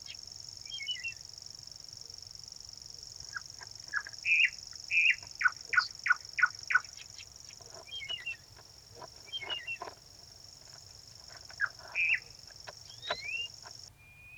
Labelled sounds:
Thrush Nightingale (Luscinia luscinia)
- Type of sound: song